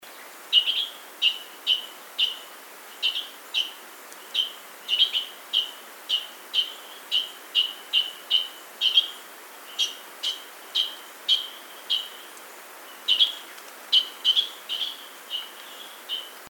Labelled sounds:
Russet-crowned Warbler (Myiothlypis coronata)
- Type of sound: call
- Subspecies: elata
- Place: Tandayapa Valley, Pichincha, Ecuador
- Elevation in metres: 1900
- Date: 2000-12-07 09:30